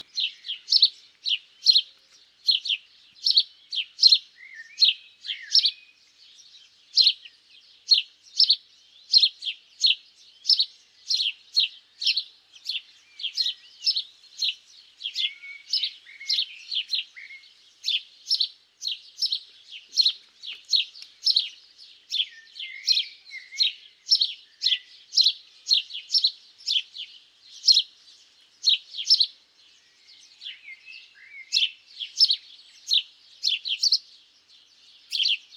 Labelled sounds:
Italian Sparrow (Passer italiae)
- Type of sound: call, song
- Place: Arrondissement de Bastia (near Rogliano), Haute-Corse, Corse, France
- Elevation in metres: 10
- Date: 2023-05-06 09:00